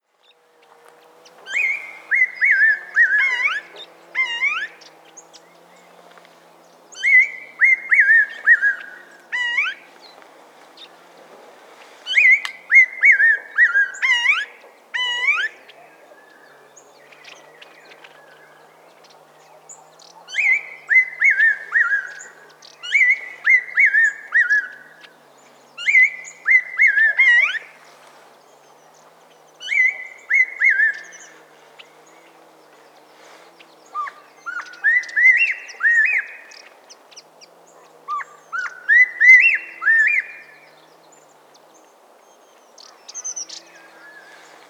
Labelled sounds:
Spotted Laughingthrush (Ianthocincla ocellata)
- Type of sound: song
- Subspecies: ocellata
- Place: Tarkeghyang (near Helambu), Bagmati, Central Region, Nepal
- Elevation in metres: 2750
- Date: 2023-04-01 12:47